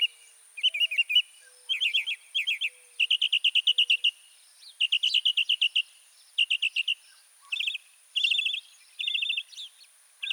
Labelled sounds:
Northern Mockingbird (Mimus polyglottos)
- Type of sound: song